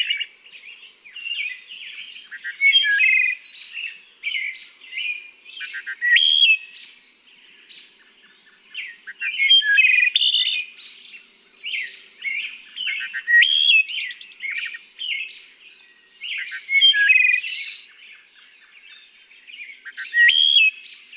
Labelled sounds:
Wood Thrush (Hylocichla mustelina)
- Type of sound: dawn song